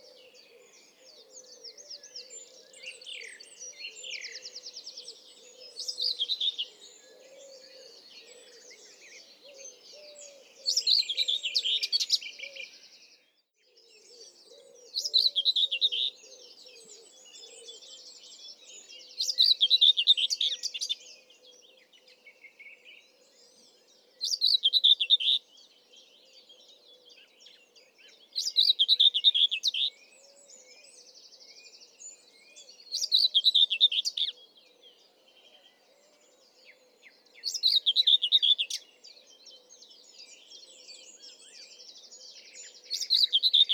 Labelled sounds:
Common Whitethroat (Curruca communis)
- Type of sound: song